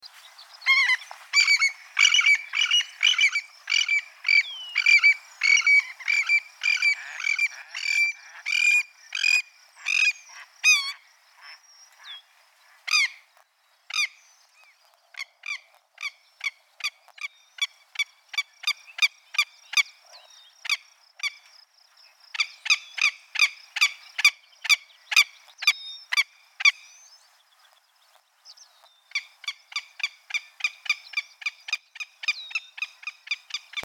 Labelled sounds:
Willet (Tringa semipalmata)
- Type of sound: call
- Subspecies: inornata
- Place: Kidder County, North Dakota, United States
- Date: 2007-06-14 17:45